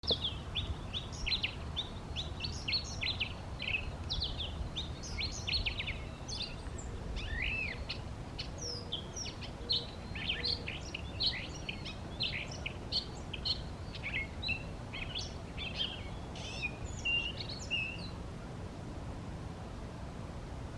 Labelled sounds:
Grey Catbird (Dumetella carolinensis)
- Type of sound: song
- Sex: male
- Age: adult
- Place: Kingfisher Point Natural Area (near Fort Collins), Larimer County, Colorado, United States
- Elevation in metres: 1500
- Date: 2020-05-25 09:30